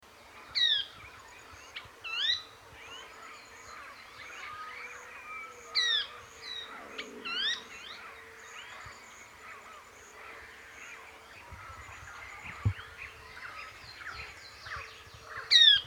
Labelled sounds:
White-lored Spinetail (Synallaxis albilora)
- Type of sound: song
- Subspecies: albilora
- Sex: male
- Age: adult
- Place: Poconé, Mato Grosso, Brazil
- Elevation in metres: 120
- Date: 2020-11-03 08:00